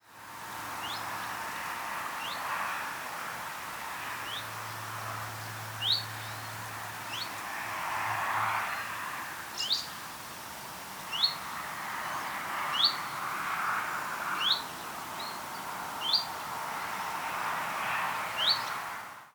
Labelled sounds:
Common Chiffchaff (Phylloscopus collybita)
- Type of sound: call
- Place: Conceição de Tavira, Tavira, Faro, Portugal
- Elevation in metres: 70
- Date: 2020-02-02 17:17